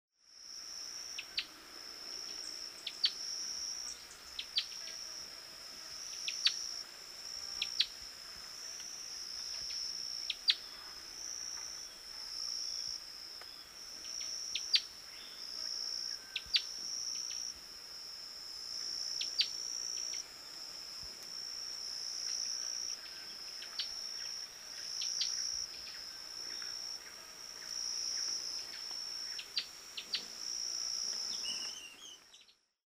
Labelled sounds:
Guianan Tyrannulet (Zimmerius acer)
- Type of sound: call
- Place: Kourou, French Guiana
- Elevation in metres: 10
- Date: 2015-01-04 9:23